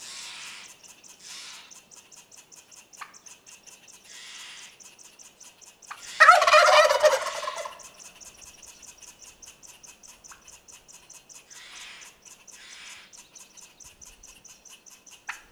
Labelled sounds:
Wild Turkey (Meleagris gallopavo)